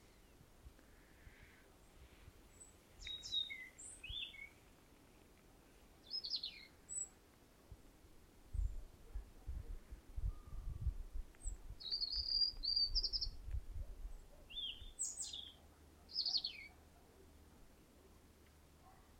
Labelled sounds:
European Robin (Erithacus rubecula)
- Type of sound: song
- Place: São João das Lampas, Sintra, Lisboa, Portugal
- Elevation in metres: 30
- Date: 2018-09-29 09:00
- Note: Filter was used. Bush and shrub habitat